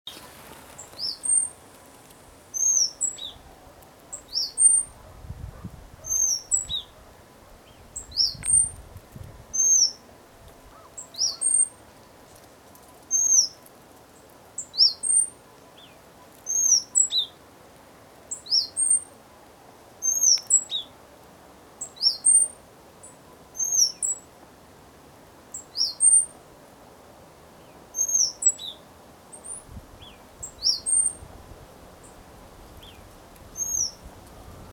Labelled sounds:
Grey-browed Brushfinch (Arremon assimilis)
- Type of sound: song
- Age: adult
- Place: Cajicá, Cajicá, Cundinamarca, Colombia
- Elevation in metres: 2600
- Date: 2020-08-12 10:30